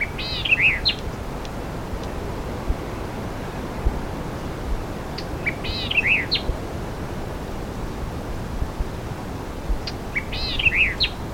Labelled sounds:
White-eyed Vireo (Vireo griseus)
- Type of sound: song